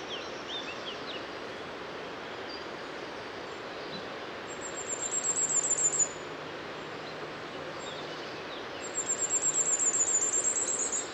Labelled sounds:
Common Firecrest (Regulus ignicapilla)
- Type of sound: song